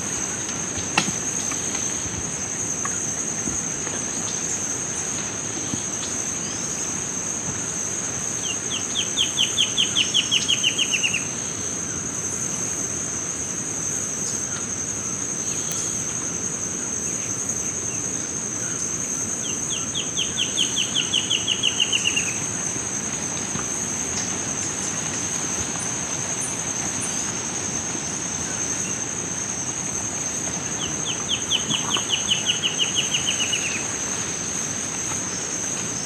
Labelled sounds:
Moustached Antwren (Myrmotherula ignota)
- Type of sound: song